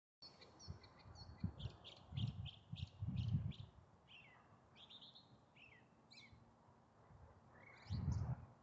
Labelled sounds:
California Thrasher (Toxostoma redivivum)
- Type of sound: song
- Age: adult
- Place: Whitney Canyon Park, Santa Clarita, Los Angeles County, California, United States
- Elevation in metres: 435
- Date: 2021-01-26 12:51
- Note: The bird was very vocal and loud, around 6 inches in height, and perched on top of a dead tree in the middle of an open area. The immediate vicinity is a dry, hilly area with lots of oaks and low-lying bushes. Unfortunately, the bird was too far to see the details of its plummage, but it had a round, darker body with a longer tail that stuck straight out the back. Its beak was long and skinny. This recording follows from not long (only a minute or two) after recording XC625526. The bird made this call (or series of calls) once another of the same species of bird (presumably its mate?) flew onto a branch right below it. The other bird made some similar calls, but not nearly as much as the first bid, which is featured in this recording